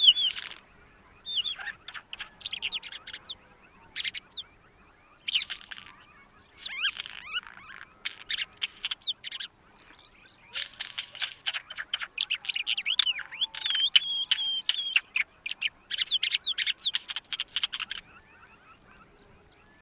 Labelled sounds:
Isabelline Wheatear (Oenanthe isabellina)
- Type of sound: song